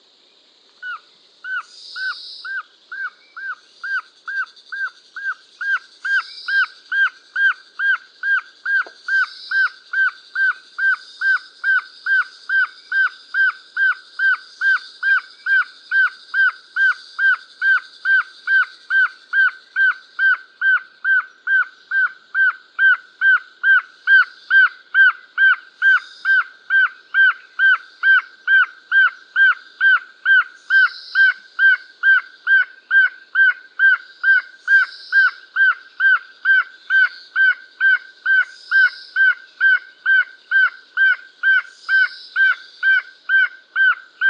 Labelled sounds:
Great Barbet (Psilopogon virens)
- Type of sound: song
- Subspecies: virens
- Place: Tai Po Kau, New Territories, Hong Kong, China
- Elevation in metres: 160
- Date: 2004-04-17 11:00
- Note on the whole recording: Evergreen broadleaf secondary forest